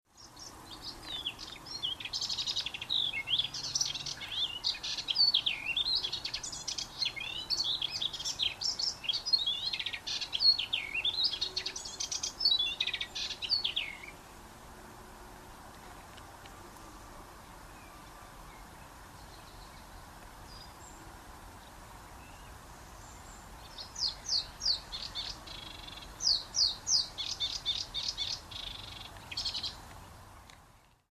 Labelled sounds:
Melodious Warbler (Hippolais polyglotta)
- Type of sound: song
- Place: Sete Fontes, São Victor (near Braga) Braga, Portugal
- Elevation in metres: 220
- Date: 2020-05-20 12:08